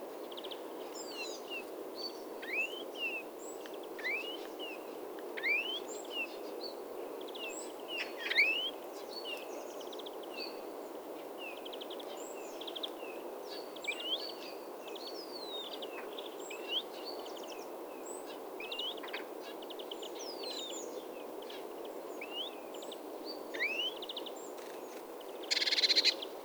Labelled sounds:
European Greenfinch (Chloris chloris)